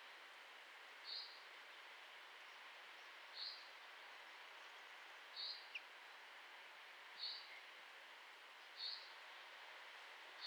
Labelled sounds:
Common Chaffinch (Fringilla coelebs)
- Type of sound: song